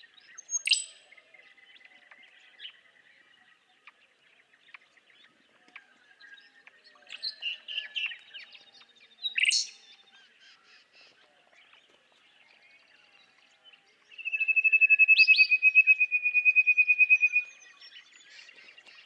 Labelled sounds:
Rufous Songlark (Cincloramphus mathewsi)
- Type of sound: song